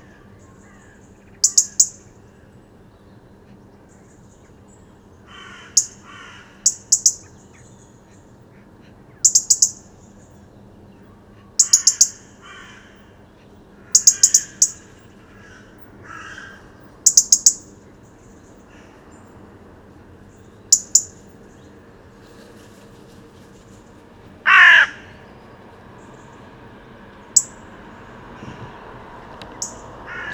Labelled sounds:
European Robin (Erithacus rubecula)